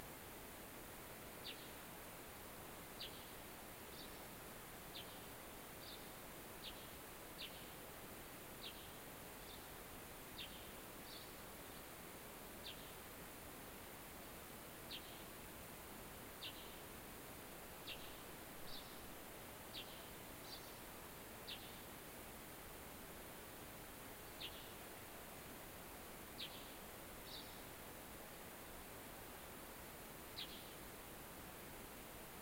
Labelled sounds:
Eurasian Tree Sparrow (Passer montanus)
- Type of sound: call
- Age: adult
- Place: Dubrava, Brescki rajon, Brest Region, Belarus
- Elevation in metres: 160
- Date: 2021-07-23 08:35